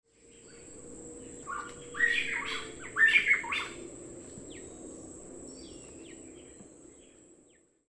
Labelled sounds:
Polynesian Wattled Honeyeater (Foulehaio carunculatus)
- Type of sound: call
- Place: Upolu, Vailima, Villa Vailima, Western Samoa
- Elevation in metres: 190
- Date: 2012-07-13 11:47
- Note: Same individual as in XC 110473. Adult bird foraging in some low bushes and a patch of ginger in a park